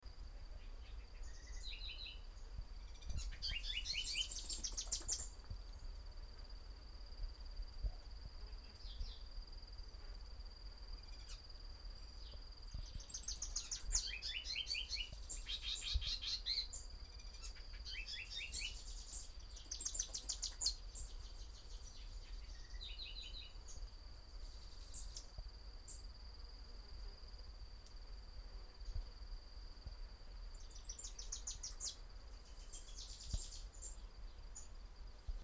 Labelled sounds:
Socorro Wren (Troglodytes sissonii)
- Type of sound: song
- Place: Isla Socorro -- Volcán Everman, Mexico
- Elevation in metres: 950
- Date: 2024-02-08 12:00